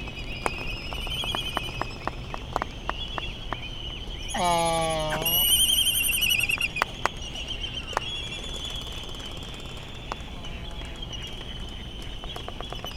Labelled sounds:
Laysan Albatross (Phoebastria immutabilis)